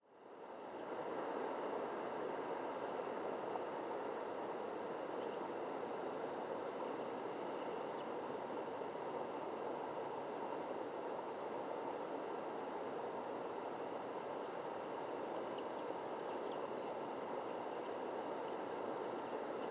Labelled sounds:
Long-tailed Tit (Aegithalos caudatus)
- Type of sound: call, flight call
- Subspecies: caudatus
- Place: Landsort, Nynäshamn Municipality, Stockholms län, Sweden
- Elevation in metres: 10
- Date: 2023-11-05 10:30
- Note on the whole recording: Calls from passage migrants